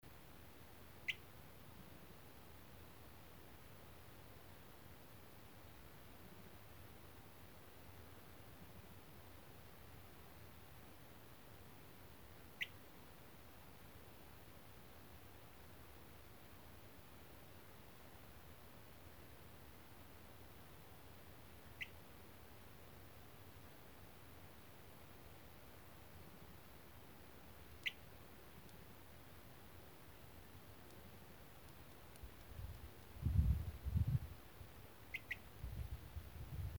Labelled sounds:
White-tailed Shrike-Tyrant (Agriornis albicauda)
- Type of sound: call, song
- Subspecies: pollens
- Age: adult
- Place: Andes (near Llacao), Cuenca, Azuay, Ecuador
- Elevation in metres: 2500
- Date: 2019-10-20 09:00